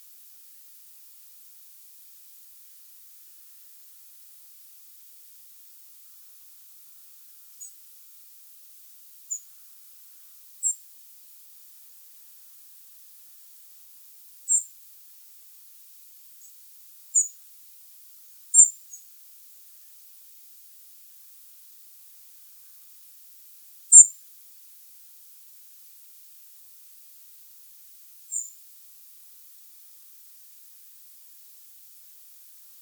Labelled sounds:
European Robin (Erithacus rubecula)
- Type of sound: flight call, nocturnal flight call
- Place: Arnhem, Arnhem, Gelderland, Netherlands
- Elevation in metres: 10
- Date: 2019-10-13 04:49
- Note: likely two birds, more than one at least